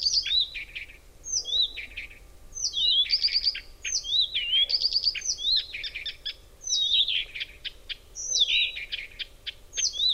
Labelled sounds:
Blyth's Reed Warbler (Acrocephalus dumetorum)